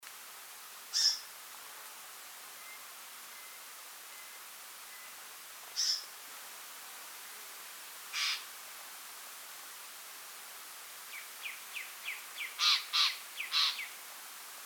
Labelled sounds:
Blue-mantled Crested Flycatcher (Trochocercus cyanomelas)
- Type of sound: call
- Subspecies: bivittatus
- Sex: male
- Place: Arabuko-Sokoke Forest, Kenya
- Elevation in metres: 60
- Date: 2018-12-05 09:25